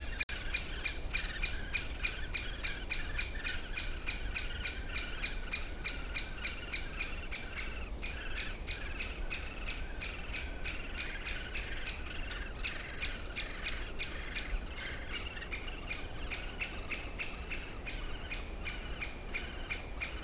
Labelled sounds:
Great Spotted Woodpecker (Dendrocopos major)
- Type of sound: alarm call, nestlings calling
- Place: Dahme-Spreewald (near Königs Wusterhausen), Brandenburg, Germany
- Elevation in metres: 50
- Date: 2014-05-08 13:56